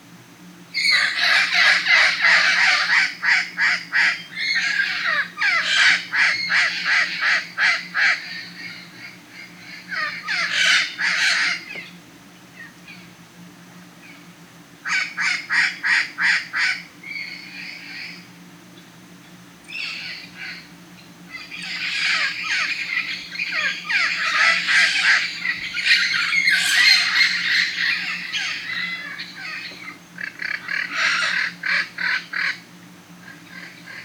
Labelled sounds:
Red-crowned Amazon (Amazona viridigenalis)
- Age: adult
- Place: Reserva Ecológica Santa Gertrudis, Vega de Alatorre, Veracruz, Mexico
- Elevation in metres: 500
- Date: 2022-11-27 10:30